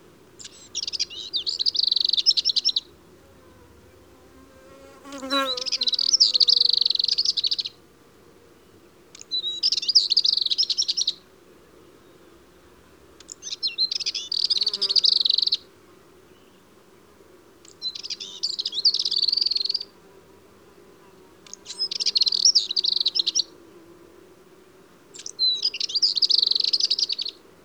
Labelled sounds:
Marmora's Warbler (Curruca sarda)
- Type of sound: song